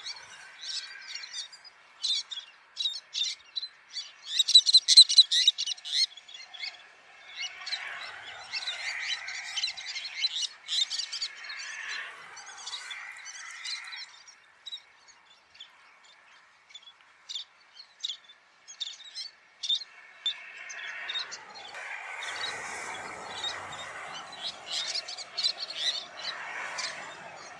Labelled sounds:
Least Tern (Sternula antillarum)
- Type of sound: call